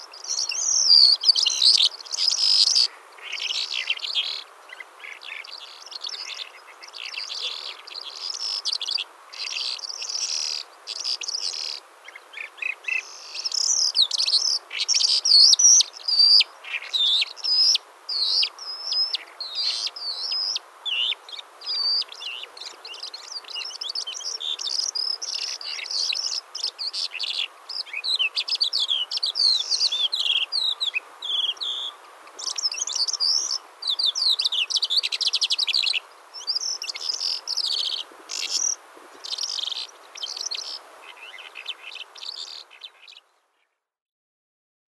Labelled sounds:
Calandra Lark (Melanocorypha calandra)
- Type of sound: flight song